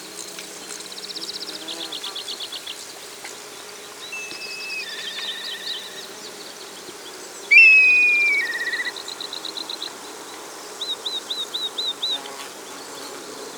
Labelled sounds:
Black Kite (Milvus migrans)
- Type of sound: call, flight call
- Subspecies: lineatus
- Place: Bol'shaya Rechka, Irkutsky District, Irkutskaya oblast', Russian Federation
- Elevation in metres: 460
- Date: 2019-06-29 08:00